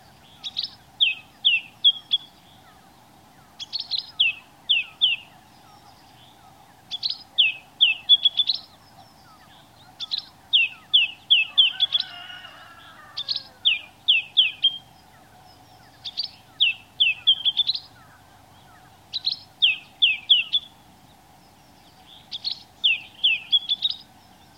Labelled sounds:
Scarlet-chested Sunbird (Chalcomitra senegalensis)
- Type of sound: call, song
- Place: Tanzania Kisongo, Arusha, Tanzania
- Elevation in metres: 1400
- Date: 2011-11-24 07:00